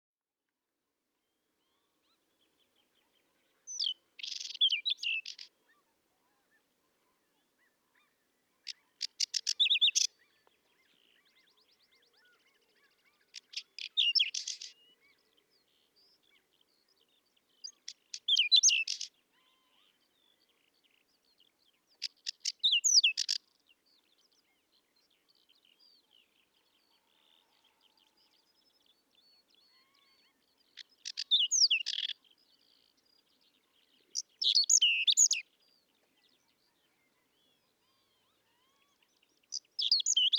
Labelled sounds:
Whinchat (Saxicola rubetra)
- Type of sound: song
- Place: Ryholm, Västergötland, Sweden
- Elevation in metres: 90
- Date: 2017-05-05 20:41